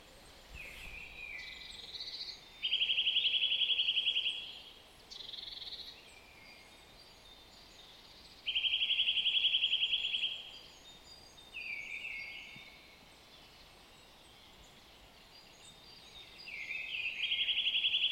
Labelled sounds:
Eurasian Nuthatch (Sitta europaea)
- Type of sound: song
- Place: Vouillé, Vienne, Nouvelle-Aquitaine, France
- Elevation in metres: 140
- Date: 2017-04-10 17:30